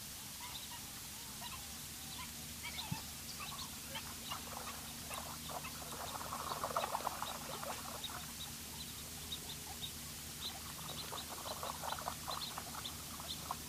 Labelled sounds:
Black-winged Stilt (Himantopus himantopus)
- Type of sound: call